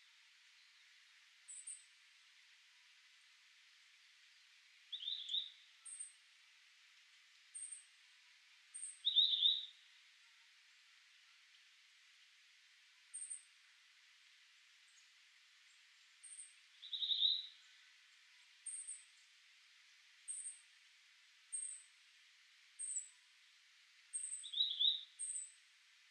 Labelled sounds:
Long-tailed Minivet (Pericrocotus ethologus)
- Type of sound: song